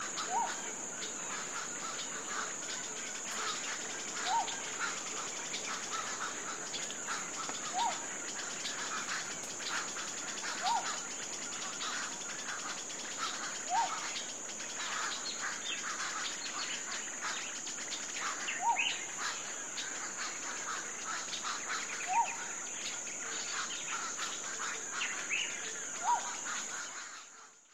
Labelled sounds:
Many-colored Bushshrike (Chlorophoneus multicolor)
- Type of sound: song
- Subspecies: multicolor
- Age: adult
- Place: Forêt classée du Mont Tonkoui, Man, Montagnes District, Ivory Coast
- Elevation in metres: 1100
- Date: 2020-01-12 08:30
- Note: Within a mixed species flock